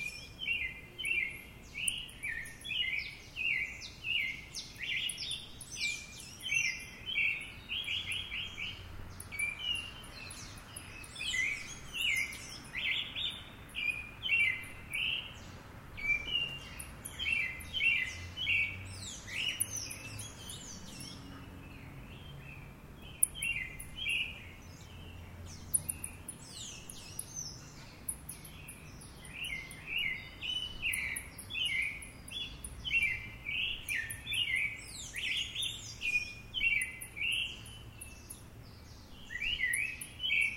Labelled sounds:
Black-billed Thrush (Turdus ignobilis)
- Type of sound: dawn song